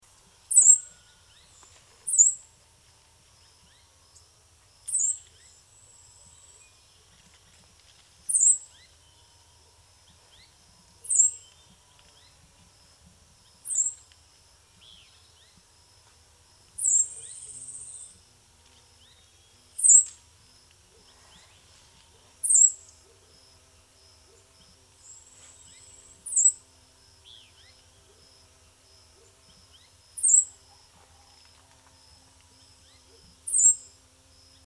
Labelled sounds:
White-naped Brushfinch (Atlapetes albinucha)
- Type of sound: call
- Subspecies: gutturalis
- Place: El 18, Valle del Cauca, Colombia
- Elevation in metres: 1800
- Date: 2010-06-22 10:00